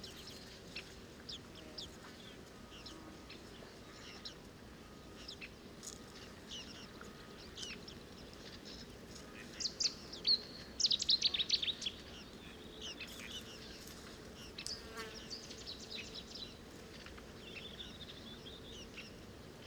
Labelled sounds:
Bearded Reedling (Panurus biarmicus)